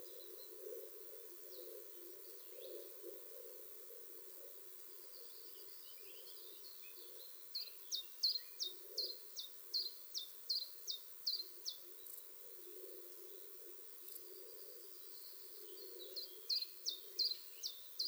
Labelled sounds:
Common Chiffchaff (Phylloscopus collybita)